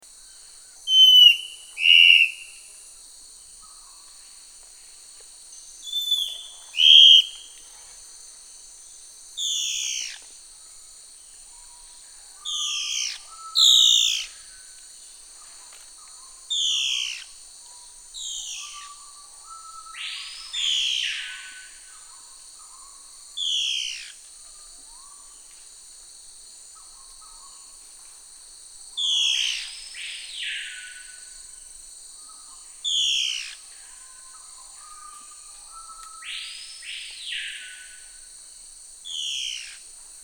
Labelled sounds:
Black-spotted Bare-eye (Phlegopsis nigromaculata)
- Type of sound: call, song
- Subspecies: nigromaculata
- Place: Explorer's Inn, Tambopata, Peru
- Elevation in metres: 150
- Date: 2011-04-10 15:00